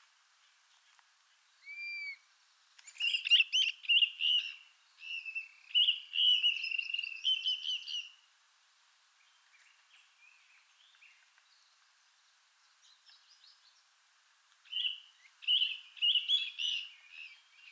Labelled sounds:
Dusky-capped Flycatcher (Myiarchus tuberculifer)